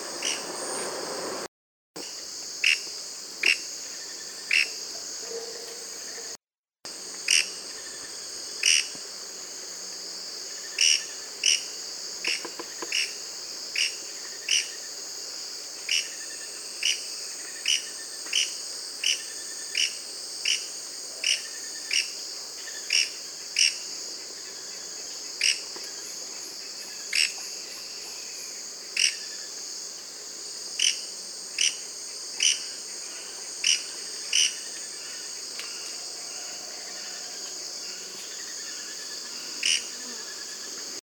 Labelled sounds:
Snethlage's Tody-Tyrant (Hemitriccus minor)
- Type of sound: call